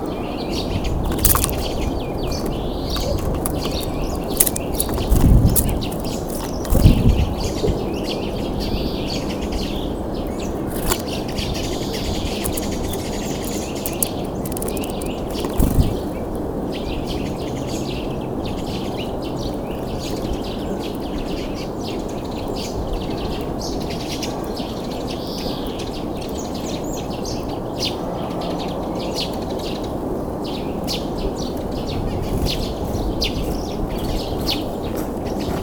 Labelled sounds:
Eurasian Tree Sparrow (Passer montanus)